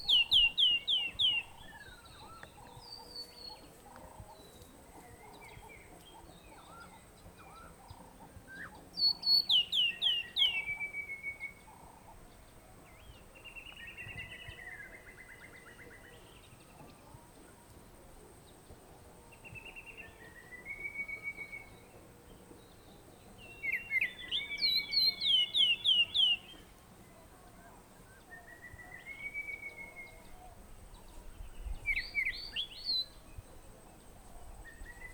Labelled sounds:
Spotted Palm Thrush (Cichladusa guttata)
- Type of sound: song